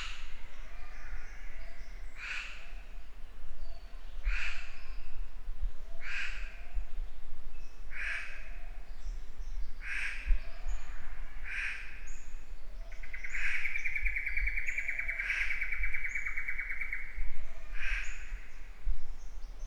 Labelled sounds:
Satin Bowerbird (Ptilonorhynchus violaceus)
- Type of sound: call